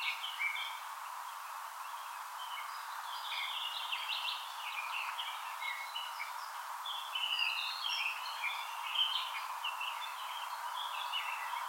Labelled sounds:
Eurasian Blackcap (Sylvia atricapilla)
- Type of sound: song